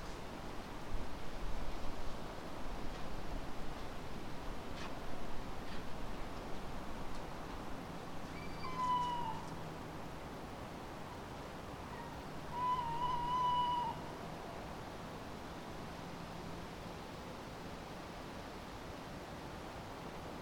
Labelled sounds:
Tawny Owl (Strix aluco)
- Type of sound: song